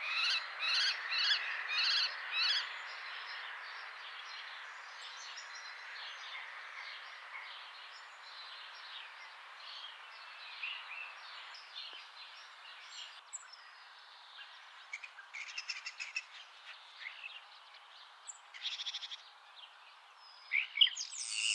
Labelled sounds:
Common Kestrel (Falco tinnunculus)